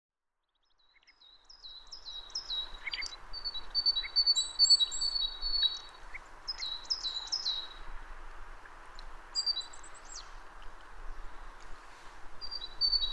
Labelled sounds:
Great Tit (Parus major)
- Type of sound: song
- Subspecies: major
- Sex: male
- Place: Gmina Sztabin (near Wilkownia), augustowski, podlaskie, Poland
- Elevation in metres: 130
- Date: 2018-03-25 11:00